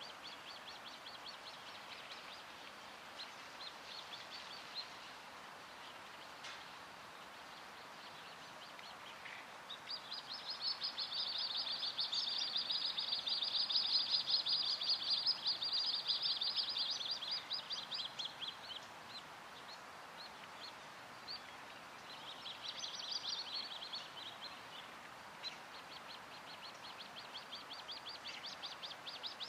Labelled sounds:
Little Grebe (Tachybaptus ruficollis)
- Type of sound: begging call